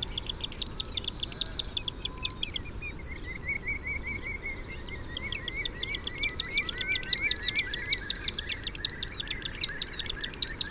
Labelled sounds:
Common Sandpiper (Actitis hypoleucos)